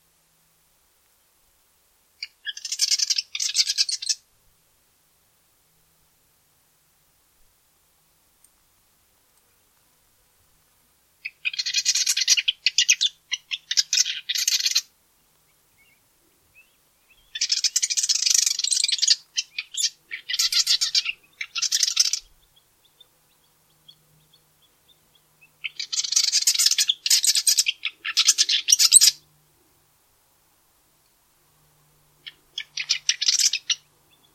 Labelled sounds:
Marsh Wren (Cistothorus palustris)
- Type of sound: song
- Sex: male
- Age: adult
- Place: Sonora Junction Ponds, Mono County, California, United States
- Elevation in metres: 2100
- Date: 2019-05-06 08:30
- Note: Marsh Ponds Tascam DR-05 Audacity